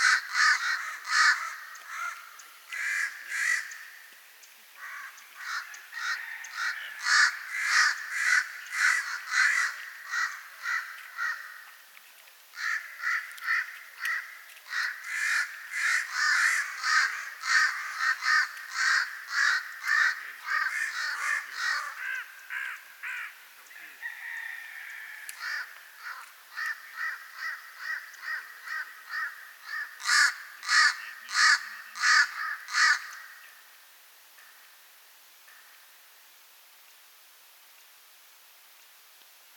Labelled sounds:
Hispaniolan Palm Crow (Corvus palmarum)
- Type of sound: call